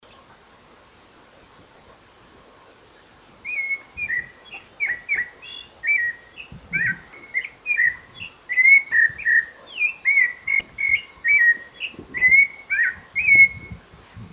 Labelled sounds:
Rufous-bellied Thrush (Turdus rufiventris)
- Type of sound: song
- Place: Calilegua, Jujuy, Argentina
- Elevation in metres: 640
- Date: 2006-11-22 17:35